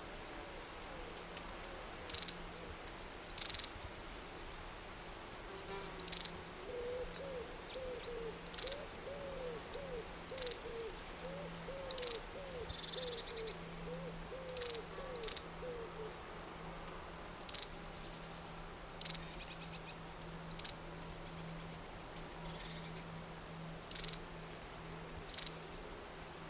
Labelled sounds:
Long-tailed Tit (Aegithalos caudatus)